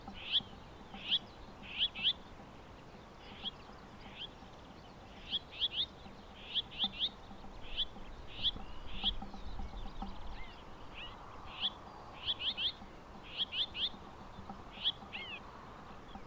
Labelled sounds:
Common Whitethroat (Curruca communis)
- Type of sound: alarm call
- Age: adult
- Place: Steps Hill, United Kingdom
- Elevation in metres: 240
- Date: 2020-05-07 10:00